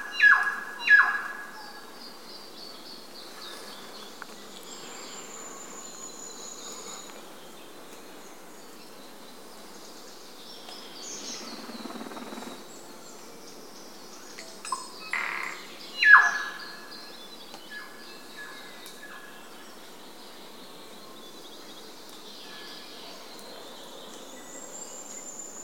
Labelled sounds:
New Zealand Bellbird (Anthornis melanura)
- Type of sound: song